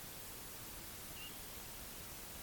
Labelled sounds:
Water Rail (Rallus aquaticus)
- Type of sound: nocturnal flight call
- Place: Charchilla, Jura, Bourgogne-Franche-Comté, France
- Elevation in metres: 550
- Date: 2021-03-24 02:30